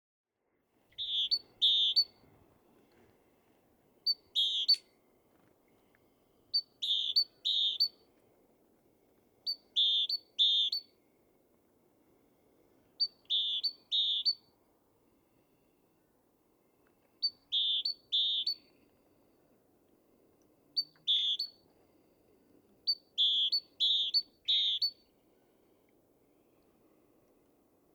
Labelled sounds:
Great Tit (Parus major)
- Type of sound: song
- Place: Høsbjør, Ringsaker, County of Hedmark, Norway
- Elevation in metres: 150
- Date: 2017-04-15 14:00